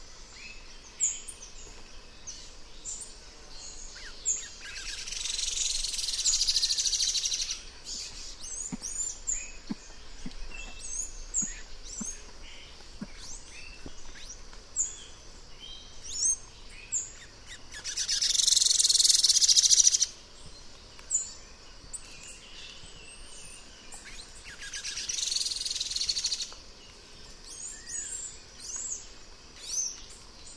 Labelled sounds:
Yellow-winged Tanager (Thraupis abbas)
- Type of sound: song and call